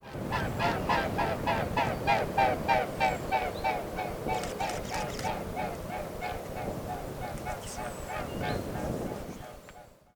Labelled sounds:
Mute Swan (Cygnus olor)
- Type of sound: wing noise
- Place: Hangon lintuasema, Finland
- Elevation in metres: 0
- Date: 2017-03-19 10:51